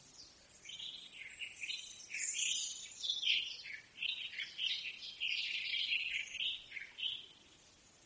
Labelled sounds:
Bronzed Drongo (Dicrurus aeneus)
- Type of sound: song
- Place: (Phnom Aoral) ឃុំ ត្រពាំងជោ, ស្រុកឱរ៉ាល់, ខេត្តកំពង់ស្ពឺ, Cambodia
- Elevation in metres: 1700
- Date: 2015-02-14 14:30